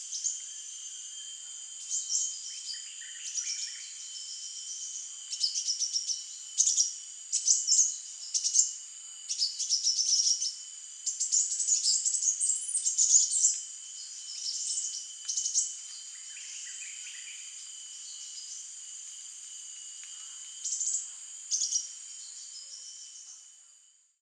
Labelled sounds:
Crimson Sunbird (Aethopyga siparaja)
- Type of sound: call